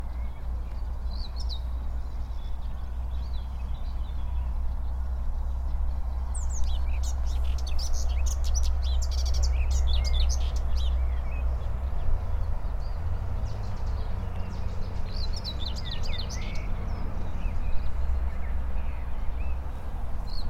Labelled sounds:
Common Whitethroat (Curruca communis)
- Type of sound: flight call, song
- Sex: male
- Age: adult
- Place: Beddington Farm, London, United Kingdom
- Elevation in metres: 30
- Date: 2020-05-07 10:09
- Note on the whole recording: Amplified slightly. Singing from shrubbery, and occasionally doing the typical display-type flight. Recorded using Tascam DR-05x recorder